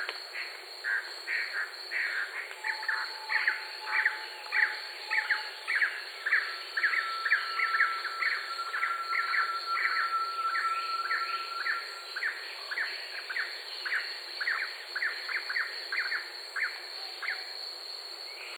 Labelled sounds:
Grey Antbird (Cercomacra cinerascens)
- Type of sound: song